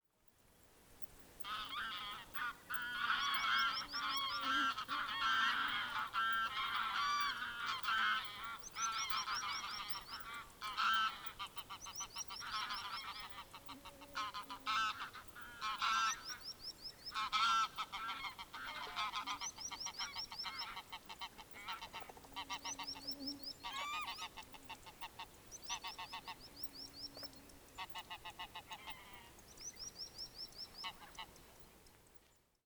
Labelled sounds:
Greylag Goose (Anser anser)
- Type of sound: flight call
- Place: Gmina Krzywiń (near Krzywiń), Powiat kościański, Wielkopolskie, Poland
- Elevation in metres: 70
- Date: 2021-08-11 20:26